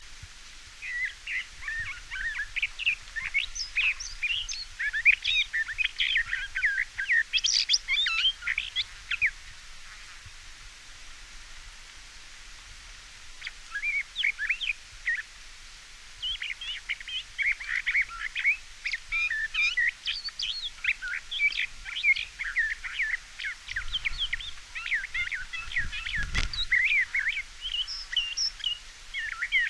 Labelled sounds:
Bendire's Thrasher (Toxostoma bendirei)
- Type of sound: song
- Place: Sulphur springs valley, AZ, United States
- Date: 2007-02-18 12:05
- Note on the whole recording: ID certainty 100%. (Archiv. tape 500 side A track 364 seq. A)